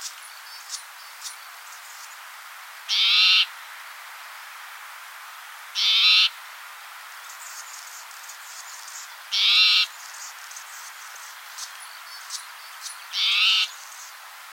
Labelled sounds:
Spotted Towhee (Pipilo maculatus)
- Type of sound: call